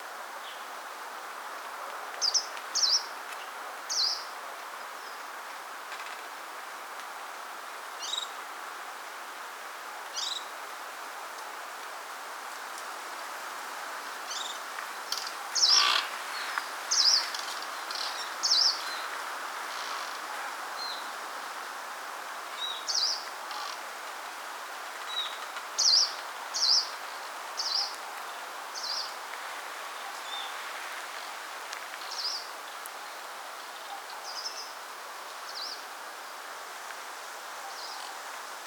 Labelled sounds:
Swinhoe's White-eye (Zosterops simplex)
- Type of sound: call
- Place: 金門斗門登山步道, Taiwan
- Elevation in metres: 40
- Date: 2021-01-01 8:49